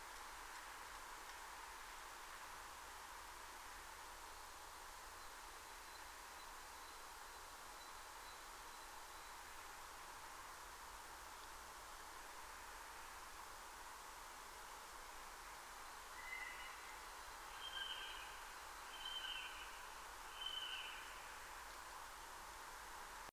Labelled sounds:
Eurasian Jay (Garrulus glandarius)